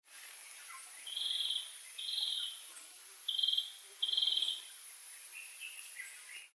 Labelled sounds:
Mountain Masked Apalis (Apalis personata)
- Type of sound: song
- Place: Mubwindi trail, Ruhija, Bwindi Impenetrable Forest, Uganda
- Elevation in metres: 2200
- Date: 2015-02-27 13:51
- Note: First part of a song. Habitat: primary montane forest